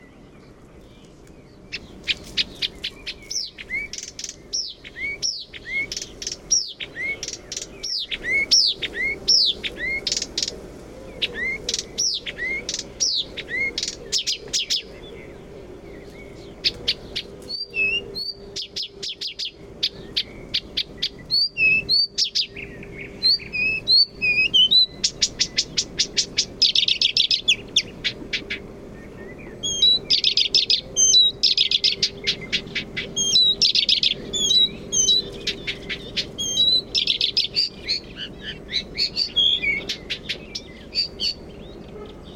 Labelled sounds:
Blyth's Reed Warbler (Acrocephalus dumetorum)
- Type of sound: song
- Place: Munkahusviken, Karlshamn Municipality, Blekinge län, Sweden
- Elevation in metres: 0
- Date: 2020-05-29 18:30